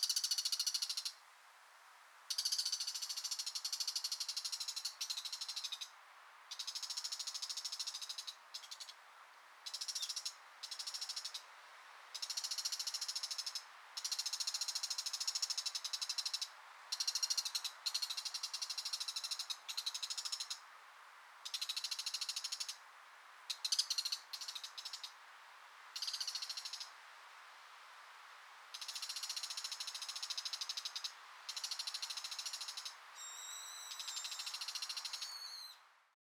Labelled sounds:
Bull-headed Shrike (Lanius bucephalus)
- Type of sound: call